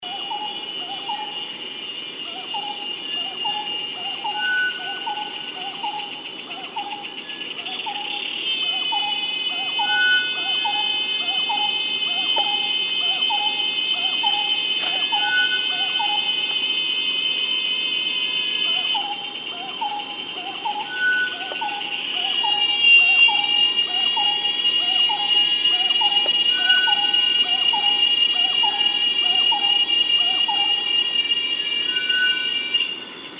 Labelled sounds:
Marbled Wood Quail (Odontophorus gujanensis)
- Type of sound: song
- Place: Parque Nacional da Amazônia, Brazil
- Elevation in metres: 90
- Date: 2000-09-03 17:51
- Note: edge of humid forest at dusk